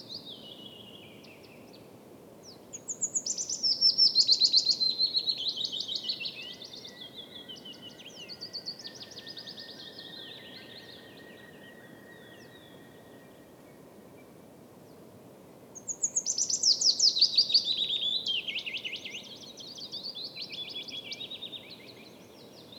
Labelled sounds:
Willow Warbler (Phylloscopus trochilus)
- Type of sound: song